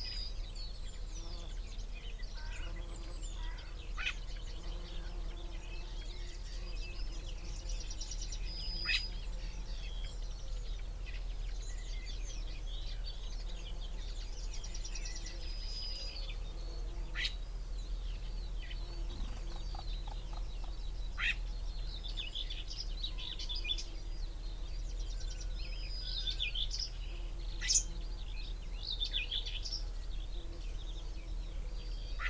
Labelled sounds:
Common Blackbird (Turdus merula)